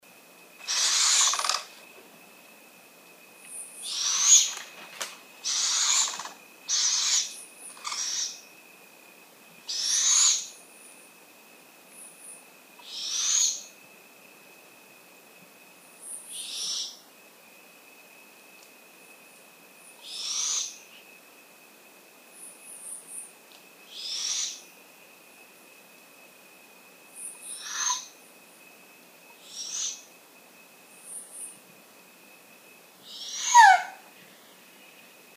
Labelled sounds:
Black-banded Owl (Strix huhula)
- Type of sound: call
- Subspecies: unknown
- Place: Cabañas San Isidro, Cosanga, Napo, Ecuador
- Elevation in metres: 2100
- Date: 2010-10-01 22:00
- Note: the San Isidro mystery owl; these calls from an apparently adult bird hunting for moths at lights around the lodge buildings